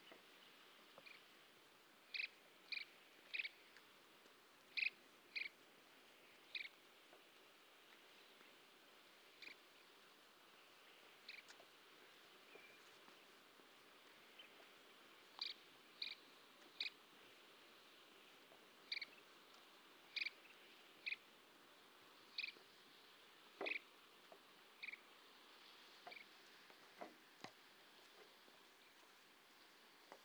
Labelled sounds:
Kentish Plover (Charadrius alexandrinus)